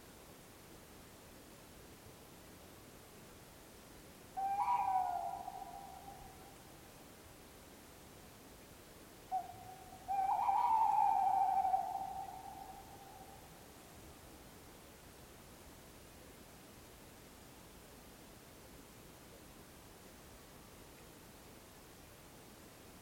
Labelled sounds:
Tawny Owl (Strix aluco)
- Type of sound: song